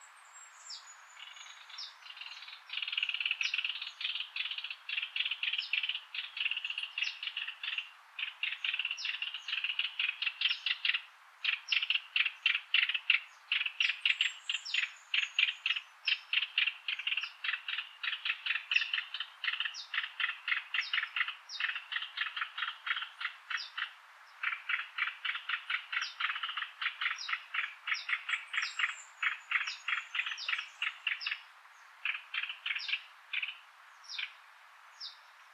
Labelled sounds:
Plain-tailed Wren (Pheugopedius euophrys)
- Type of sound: call
- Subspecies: longipes
- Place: Cuyuja (near Mospa), Quijos, Napo, Ecuador
- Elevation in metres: 2800
- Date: 2016-02-01 09:30
- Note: may be result of playback of plain-tailed wren song; lower pitch than similar sepia-brown